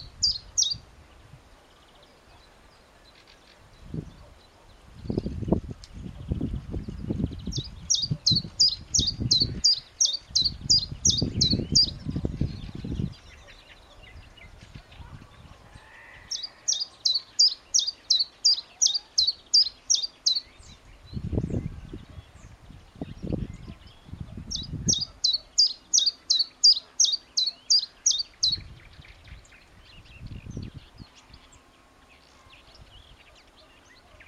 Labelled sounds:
Common Chiffchaff (Phylloscopus collybita)
- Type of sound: song